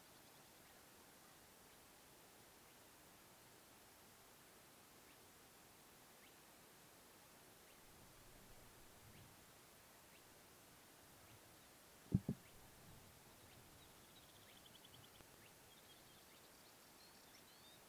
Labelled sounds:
Spotted Crake (Porzana porzana)
- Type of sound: song